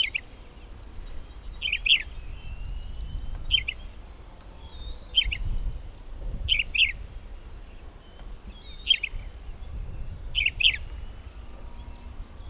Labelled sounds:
Eastern Clapper Lark (Mirafra fasciolata)
- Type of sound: call